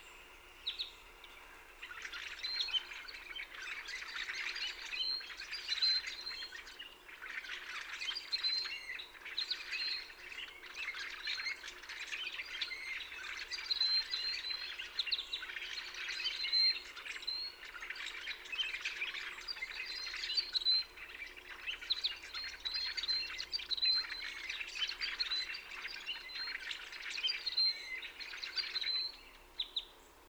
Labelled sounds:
Rusty Blackbird (Euphagus carolinus)
- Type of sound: song